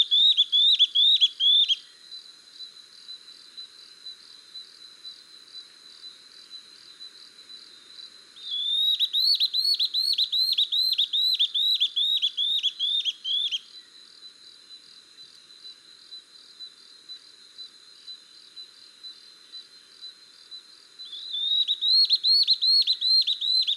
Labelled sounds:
Spotted Antbird (Hylophylax naevioides)
- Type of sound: song